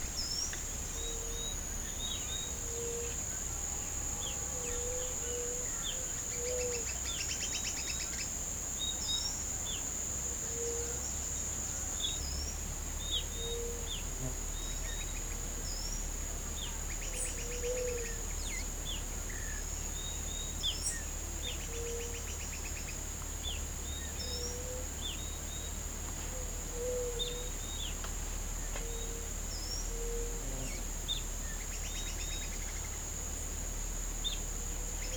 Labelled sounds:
Trinidad Euphonia (Euphonia trinitatis)
- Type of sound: song